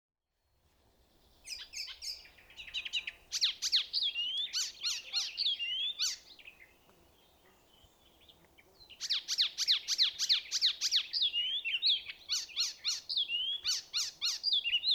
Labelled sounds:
Icterine Warbler (Hippolais icterina)
- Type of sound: song
- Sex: male
- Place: Hosbjor, Ringsaker, County of Hedmark, Norway
- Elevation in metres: 150
- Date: 2015-07-03 08:00